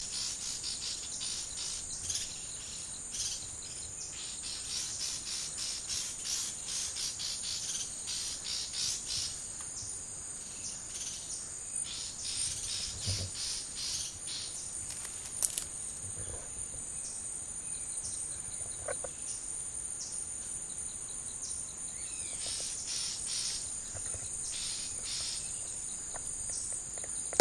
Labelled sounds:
Chestnut-backed Antbird (Poliocrania exsul)
- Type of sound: call
- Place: Peñalosa (Lloró), Chocó, Colombia
- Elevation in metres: 60
- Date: 2014-12-16 14:37